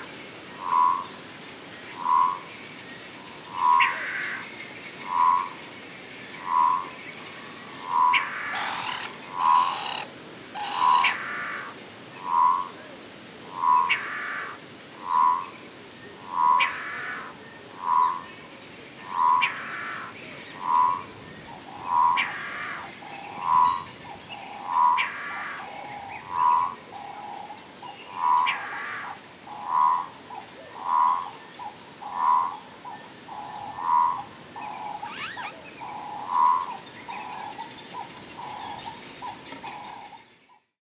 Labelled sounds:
Tropical Boubou (Laniarius major)
- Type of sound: call